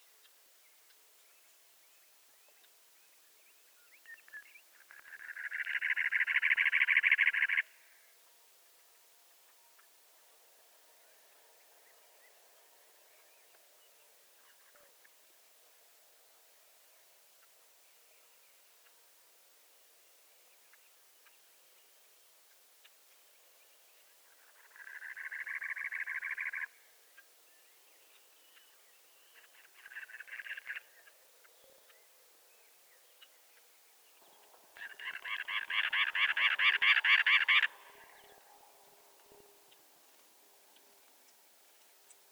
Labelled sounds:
Cactus Wren (Campylorhynchus brunneicapillus)